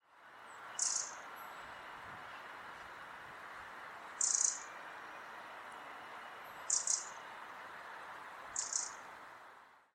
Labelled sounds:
Eurasian Wren (Troglodytes troglodytes)
- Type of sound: song
- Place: Langgewann, Heidelberg, Baden-Württemberg, DE, Germany
- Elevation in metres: 110
- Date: 2023-12-05 08:11